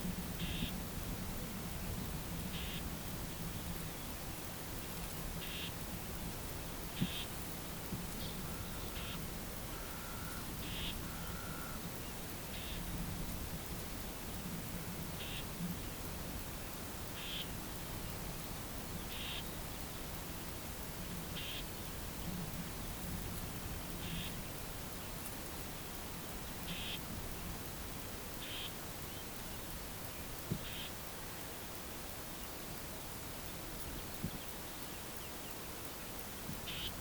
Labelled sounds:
Common Whitethroat (Curruca communis)
- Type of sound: alarm call